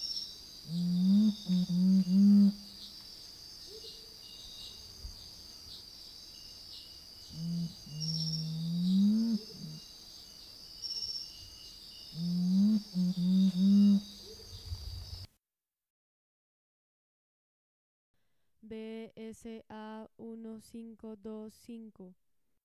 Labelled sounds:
Crestless Curassow (Mitu tomentosum)
- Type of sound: song